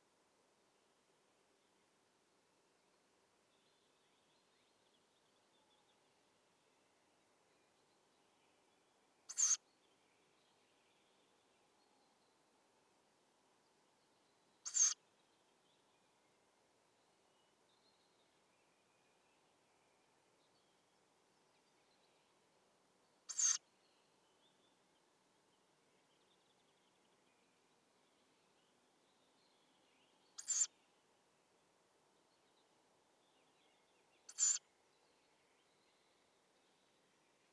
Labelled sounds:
Tawny Owl (Strix aluco)
- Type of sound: begging call